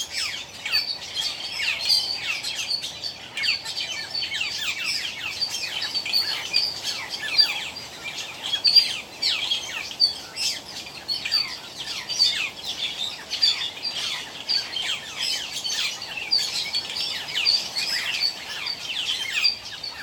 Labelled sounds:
Australasian Figbird (Sphecotheres vieilloti)
- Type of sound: song